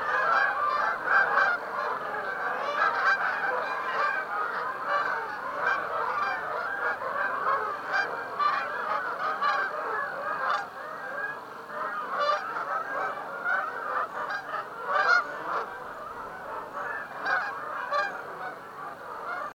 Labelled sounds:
Canada Goose (Branta canadensis)